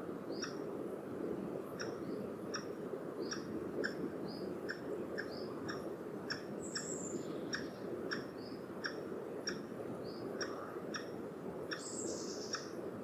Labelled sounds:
Grey-headed Woodpecker (Picus canus)